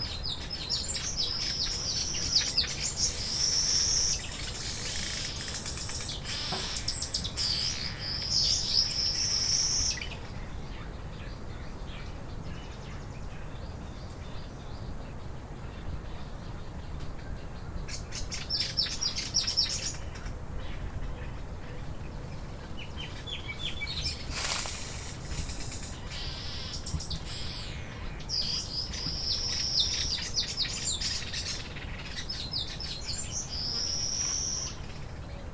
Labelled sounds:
Village Weaver (Ploceus cucullatus)
- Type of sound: song